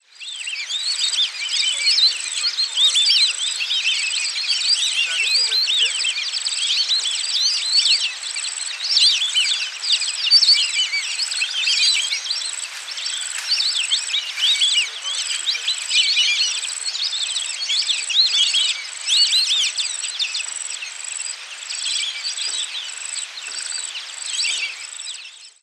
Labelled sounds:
White-faced Whistling Duck (Dendrocygna viduata)
- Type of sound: call
- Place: Kataba1 (near Diannah), Bignona, Région de Ziguinchor, Senegal
- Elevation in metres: 10
- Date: 2023-02-06 17:00